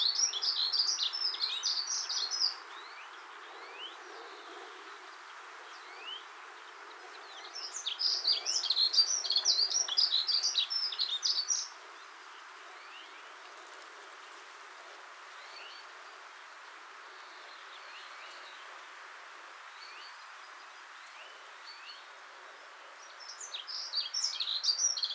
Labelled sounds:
Dunnock (Prunella modularis)
- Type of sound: song
- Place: Gedser, Danmarksgade, Denmark
- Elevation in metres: 2
- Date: 2008-05-31 09:53
- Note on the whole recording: High pass filter used to remove most of aeroplane noise